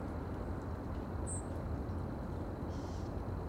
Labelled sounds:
Lincoln's Sparrow (Melospiza lincolnii)
- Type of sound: flight call
- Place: Hawk Rise Sanctuary (near Linden), Union County, New Jersey, United States
- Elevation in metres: 0
- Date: 2022-09-24 07:30